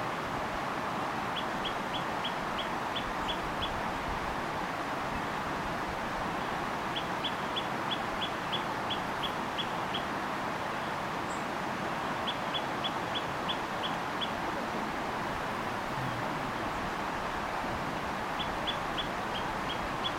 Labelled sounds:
Smoke-colored Pewee (Contopus fumigatus)
- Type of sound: song